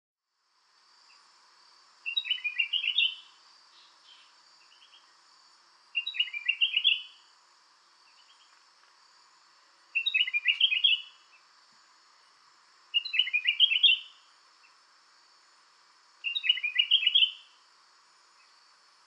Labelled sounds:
Spectacled Bulbul (Ixodia erythropthalmos)
- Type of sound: song
- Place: River trail. Taman Negara, Pahang, Malaysia
- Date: 2014-05-31 17:00